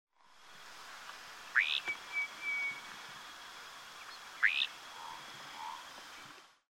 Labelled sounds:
Croaking Cisticola (Cisticola natalensis)
- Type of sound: call
- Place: Mutinondo Wilderness area, Northern Province, Zambia
- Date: 2016-09-13 16:30